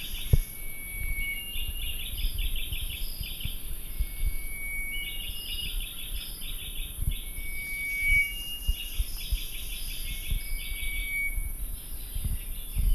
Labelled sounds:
Rubeho Warbler (Scepomycter rubehoensis)
- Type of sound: song